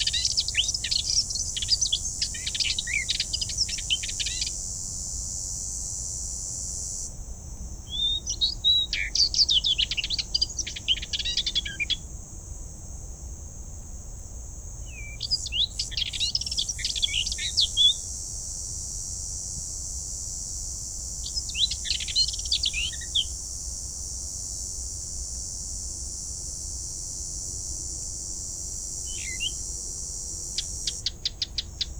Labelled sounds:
Eastern Subalpine Warbler (Curruca cantillans)